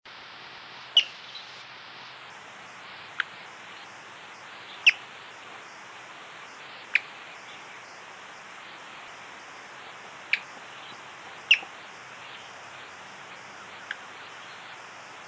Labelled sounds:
Pearly-vented Tody-Tyrant (Hemitriccus margaritaceiventer)
- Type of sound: call
- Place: Santa Maria da Boa Vista, Pernambuco, Brazil
- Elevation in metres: 370
- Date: 1998-02-04 7:30